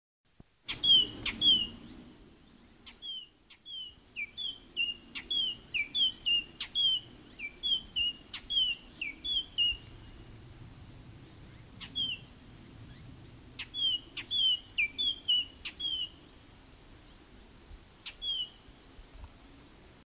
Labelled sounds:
Yellow-backed Oriole (Icterus chrysater)
- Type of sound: song
- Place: Alrededores de Toche, Cajamarca, Tolima, Colombia
- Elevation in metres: 2000
- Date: 1998-07-20 09:59